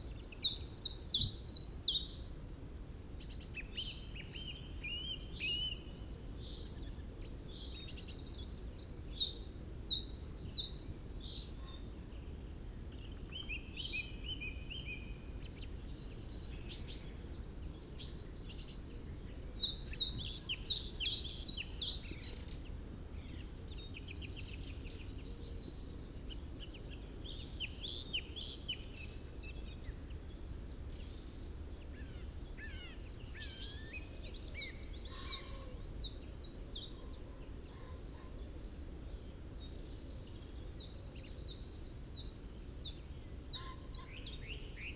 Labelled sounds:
Common Chiffchaff (Phylloscopus collybita)
- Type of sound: song